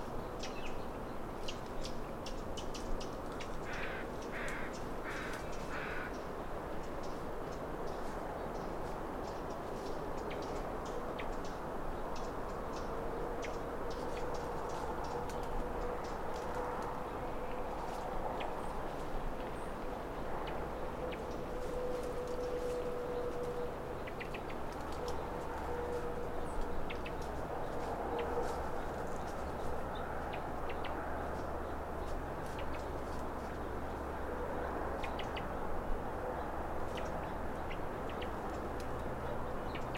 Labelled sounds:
Hermit Thrush (Catharus guttatus)
- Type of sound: call